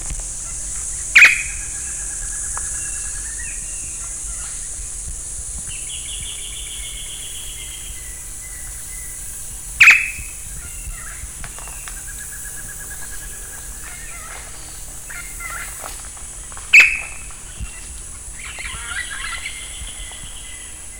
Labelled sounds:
Black-faced Antthrush (Formicarius analis)
- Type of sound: Call
- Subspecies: panamensis
- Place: Pipeline Road, Colon, Panama
- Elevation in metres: 100
- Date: 2000-12-24